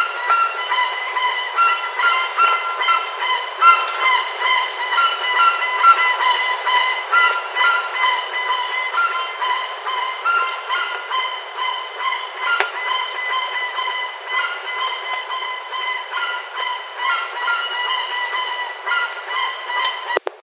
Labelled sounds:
Crested Guan (Penelope purpurascens)
- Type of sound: song